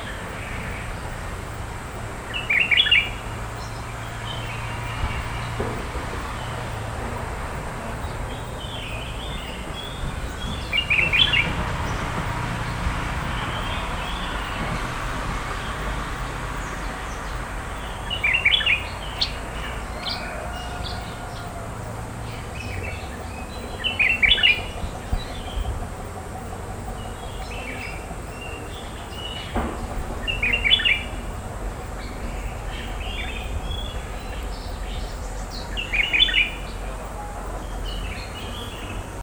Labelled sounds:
Brown-breasted Bulbul (Pycnonotus xanthorrhous)
- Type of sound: song